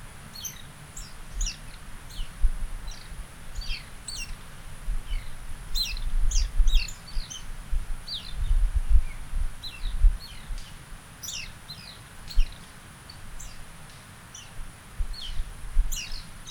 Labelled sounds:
Golden-collared Manakin (Manacus vitellinus)